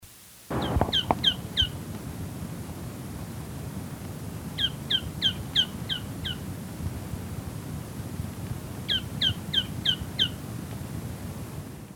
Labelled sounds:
Tschudi's Tapaculo (Scytalopus acutirostris)
- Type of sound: call, song
- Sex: male
- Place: Huánuco: Carpish Tunnel, Peru
- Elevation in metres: 2760
- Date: 1987-02-09
- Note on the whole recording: Collected (ZMUC 80036, tissue ZMUC 125055). Several natural cuts, last two cuts (last 27 s) after playback. Ref.: Scuacu11-13, tape 1987 IA 198-202,-,,-215,all nv, 216-218, 239-240 both pb